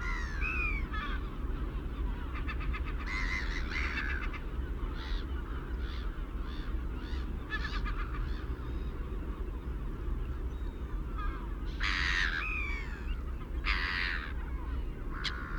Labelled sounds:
Black-headed Gull (Chroicocephalus ridibundus)